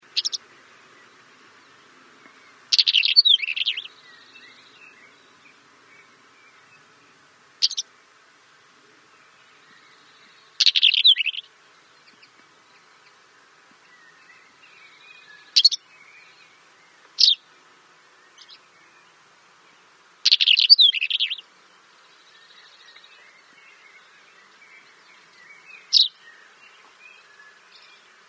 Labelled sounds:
Western Black-eared Wheatear (Oenanthe hispanica)
- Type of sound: song
- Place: Bellaguarda, Les Garrigues, Catalunya, Spain
- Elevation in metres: 650
- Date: 2014-04-17 20:02